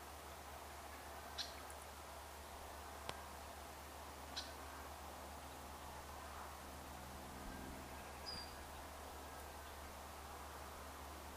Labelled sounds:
Red-winged Blackbird (Agelaius phoeniceus)